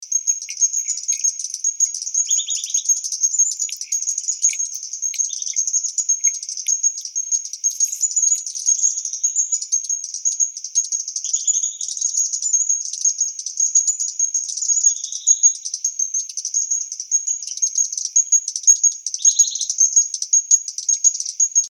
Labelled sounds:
Fire-breasted Flowerpecker (Dicaeum ignipectus)
- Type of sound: song
- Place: Yuanshan(园山), Shenzhen Shi, Guangdong Sheng, China
- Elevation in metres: 380
- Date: 2021-01-17 09:50